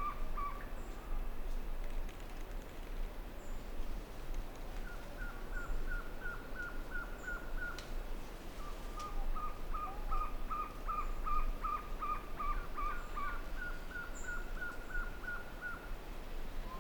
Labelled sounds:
Gartered Trogon (Trogon caligatus)
- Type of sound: call